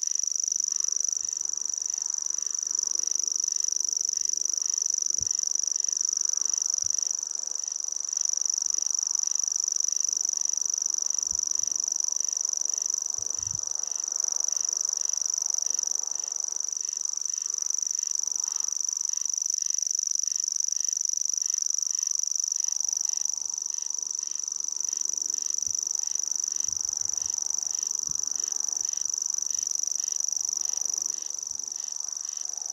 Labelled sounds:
Common Grasshopper Warbler (Locustella naevia)
- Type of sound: song